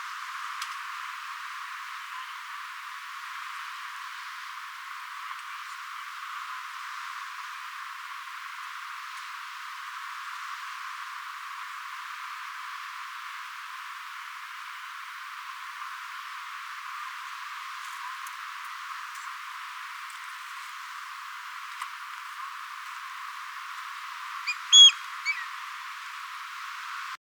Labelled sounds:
Cuban Black Hawk (Buteogallus gundlachii)
- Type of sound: call